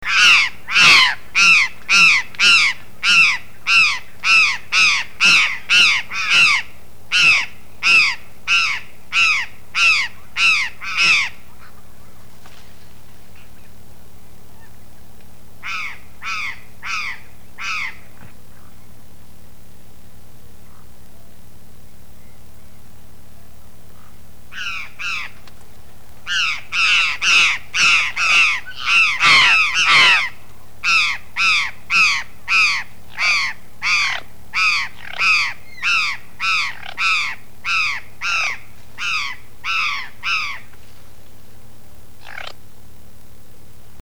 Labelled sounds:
Curl-crested Jay (Cyanocorax cristatellus)
- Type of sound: song
- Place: Emas National Park, Goias state, Brazil
- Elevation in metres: 789
- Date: 2009-07-13